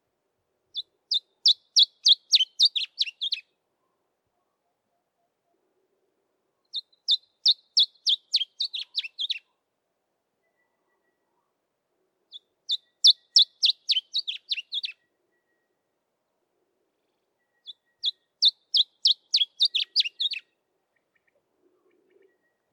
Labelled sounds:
Cape Bunting (Emberiza capensis)
- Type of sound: song